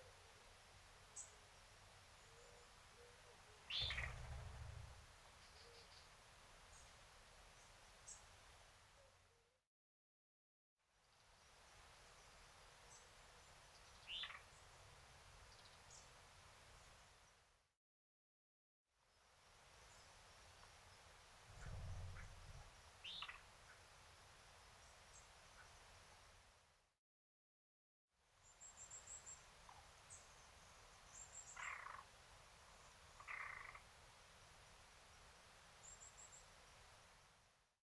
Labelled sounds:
White-rumped Swift (Apus caffer)
- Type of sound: begging call, call
- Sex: female, male
- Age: adult, juvenile
- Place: Córdoba (near Santa María de Trassierra), Córdoba, Andalucía, Spain
- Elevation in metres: 360
- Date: 2021-10-06
- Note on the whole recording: compendio de vocalizaciones de una pareja de vencejo cafre y de sus pollos dentro del nido. en la segunda puesta la crianza ocupa días de septiembre y octubre que a veces son nublados o fríos lo cual retrasa la salida de los progenitores por la mañana. En estos momentos pueden emitir llamadas que he reunido en una única grabación. el hábitat consiste en el drenaje de agua de una carretera que circula por una zona escarpada cubierta de bosque mediterráneo con matorral. Una golondrina dáurica construyó su nido allí el cual fue usurpado por los vencejos